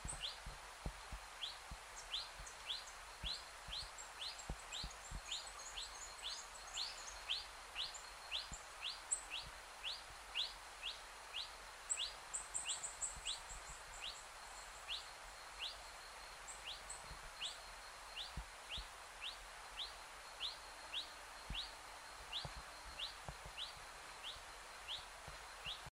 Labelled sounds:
Sickle-winged Guan (Chamaepetes goudotii)
- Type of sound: alarm call